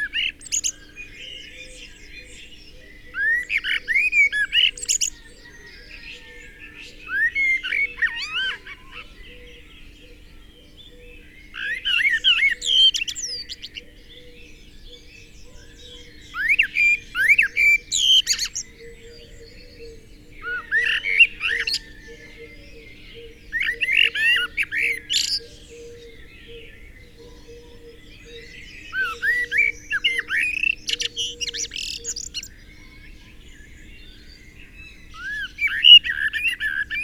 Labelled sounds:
Common Blackbird (Turdus merula)